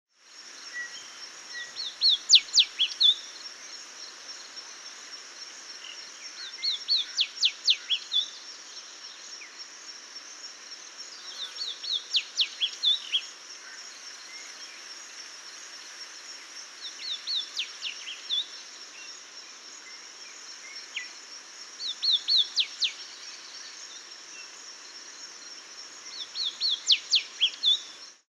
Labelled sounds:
Striped Pipit (Anthus lineiventris)
- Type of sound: song
- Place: Hills south of Sinda, Eastern province, Zambia
- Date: 2017-12-07 06:00